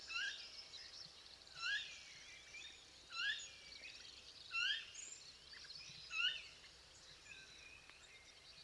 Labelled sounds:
Western Marsh Harrier (Circus aeruginosus)
- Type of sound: call
- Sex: male
- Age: adult
- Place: Tierras de Cantalejo y Santa María la Real de Nieva (near Martín Muñoz de las Posadas), Segovia, Castile and León, Spain
- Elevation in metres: 850
- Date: 2022-03-18 18:00
- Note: Male flying over the lagoon. Habitat: gravel pit